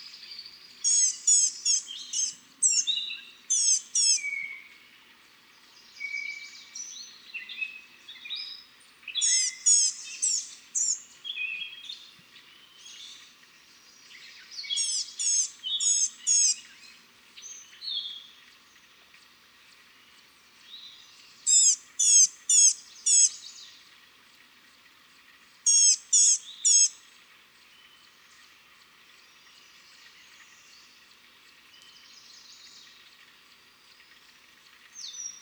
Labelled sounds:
Blue-grey Gnatcatcher (Polioptila caerulea)
- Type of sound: song